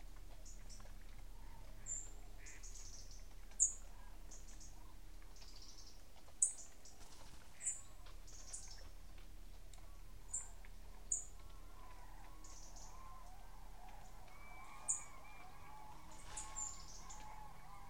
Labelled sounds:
Song Thrush (Turdus philomelos)